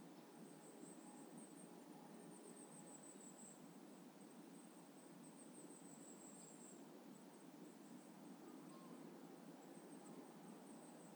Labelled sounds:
Goldcrest (Regulus regulus)
- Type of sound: call